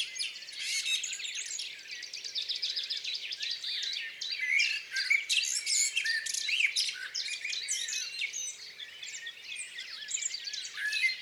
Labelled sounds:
Common Blackbird (Turdus merula)
- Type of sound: song